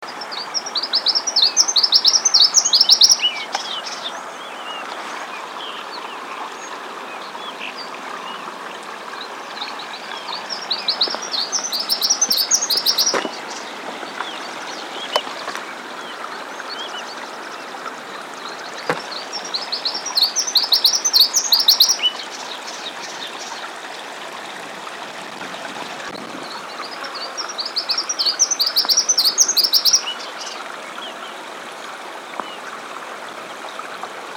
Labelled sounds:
Victorin's Warbler (Cryptillas victorini)
- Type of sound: song
- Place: Harold Porter Botanical Gardens, Betty's Bay, South Africa
- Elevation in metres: 30
- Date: 2013-01-27 09:00